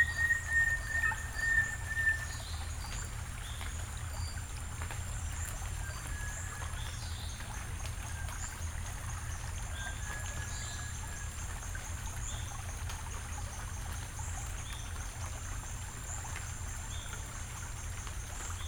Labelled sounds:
Streak-chested Antpitta (Hylopezus perspicillatus)
- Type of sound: song